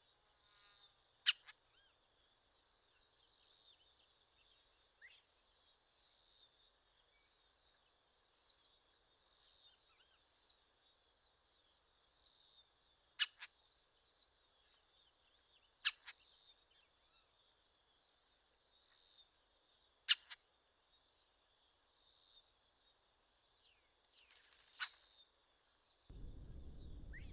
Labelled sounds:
Velasquez's Woodpecker (Melanerpes santacruzi)
- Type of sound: call